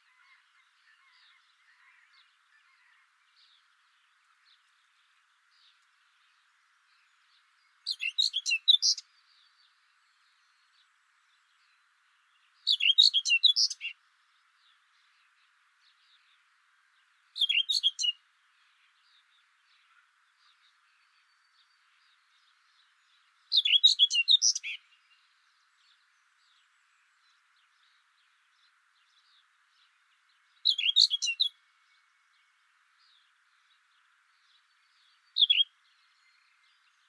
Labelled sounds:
Common Whitethroat (Curruca communis)
- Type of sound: song